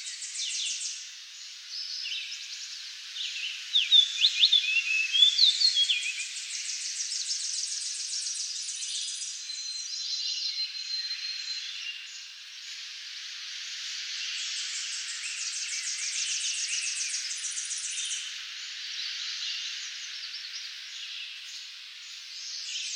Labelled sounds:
Red Fox Sparrow (Passerella iliaca)
- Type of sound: song